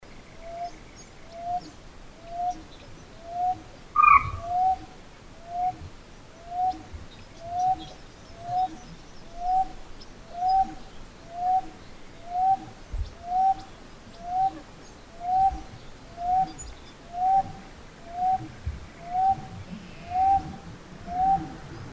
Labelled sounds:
Red-chested Flufftail (Sarothrura rufa)
- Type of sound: song
- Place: Wakkerstroom, South Africa
- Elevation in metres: 1800
- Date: 2013-11-27 07:00